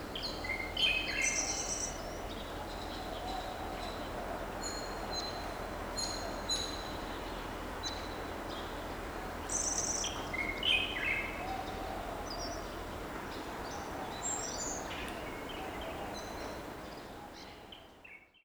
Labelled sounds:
Japanese Tit (Parus minor)
- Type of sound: call